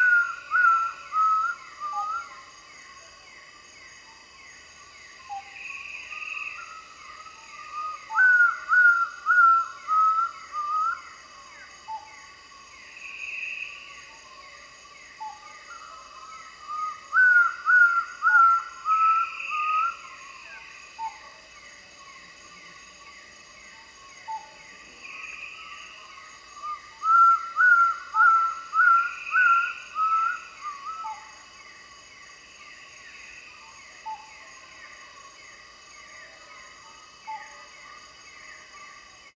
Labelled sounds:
Oriental Bay Owl (Phodilus badius)
- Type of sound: song